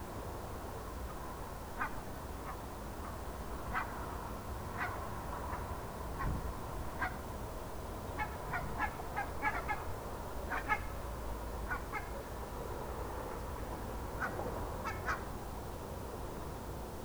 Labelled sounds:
Barnacle Goose (Branta leucopsis)
- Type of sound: nocturnal flight call
- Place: Otegem, Belgium
- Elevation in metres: 30
- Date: 2023-02-27 19:42